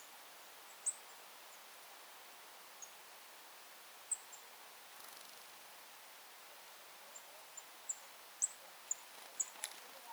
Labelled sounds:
Marsh Tit (Poecile palustris)
- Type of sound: call